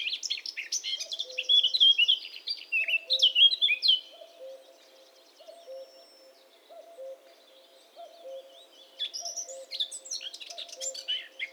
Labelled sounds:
Eurasian Blackcap (Sylvia atricapilla)
- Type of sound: song